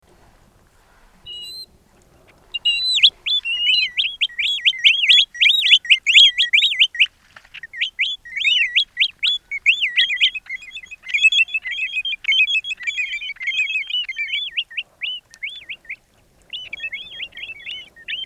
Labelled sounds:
American Golden Plover (Pluvialis dominica)
- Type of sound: song
- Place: Barrel Hill, Teller Highway, Nome Census Area, Alaska, United States
- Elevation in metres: 360
- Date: 2013-05-25 16:00
- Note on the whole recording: natural vocalizations. The first few calls in the cut are given by one of a two male birds on the ground in a small patch of open tundra surrounded by snow, as a third bird flew in (the two on the ground had spent the past 20 minutes displaying to each other on the ground). When the third bird landed close two of the males gave the long jumble displays, during which they raised their wings and pumped their necks. Then all three birds took off in a prolonged chase flight during which the chortling calls were given by at least two of the birds